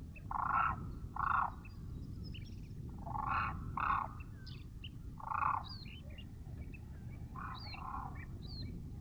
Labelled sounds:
Demoiselle Crane (Grus virgo)
- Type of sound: call
- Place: Oldzeyte, O'lziit, Ovorkhangai, Mongolia
- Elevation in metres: 1700
- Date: 2023-05-28 21:11